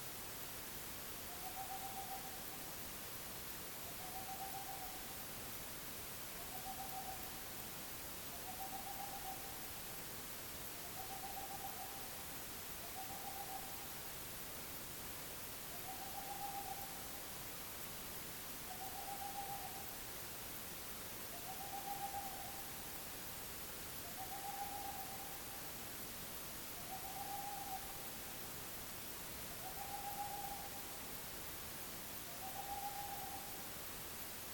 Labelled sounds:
Boreal Owl (Aegolius funereus)